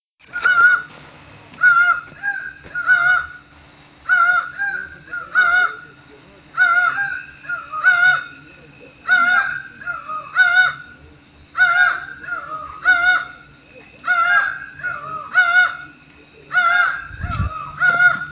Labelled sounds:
Laughing Falcon (Herpetotheres cachinnans)
- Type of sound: duet
- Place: Chinchiná, Caldas, Colombia
- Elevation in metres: 1000
- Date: 2023-03-13 06:30